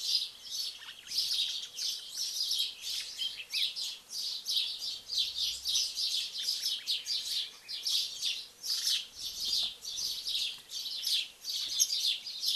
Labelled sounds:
House Sparrow (Passer domesticus)